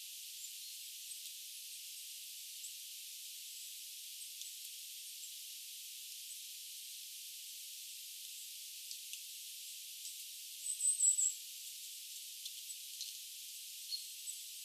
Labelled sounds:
Goldcrest (Regulus regulus)
- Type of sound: call